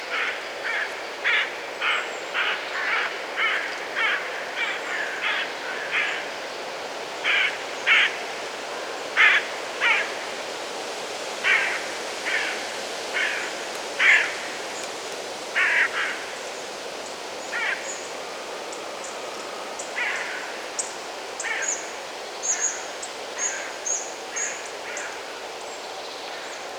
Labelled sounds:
Carrion Crow (Corvus corone)
- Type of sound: alarm call
- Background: Hawfinch (Coccothraustes coccothraustes)
- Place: Hesse (near Bad Vilbel), Darmstadt, Hessen, Germany
- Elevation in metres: 150
- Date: 2021-03-05 10:30
- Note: alarmed by goshawk Accipiter gentilis